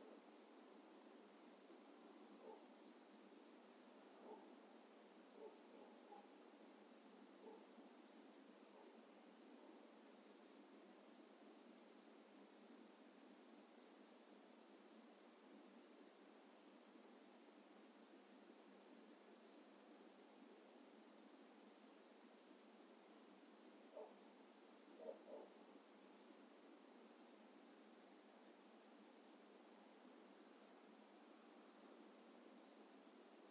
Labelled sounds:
Common Blackbird (Turdus merula)
- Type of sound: call